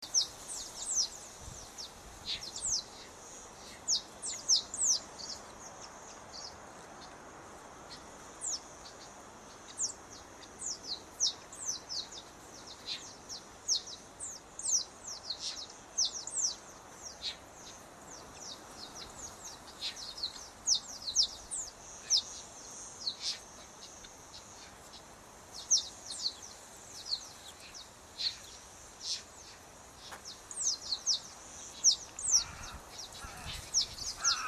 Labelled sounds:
Black-headed Weaver (Ploceus melanocephalus)
- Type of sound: call
- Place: Ludo (Quinta do Lago near Almancil), Loulé, Faro, Portugal
- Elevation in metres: 0
- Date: 2019-08-20 12:11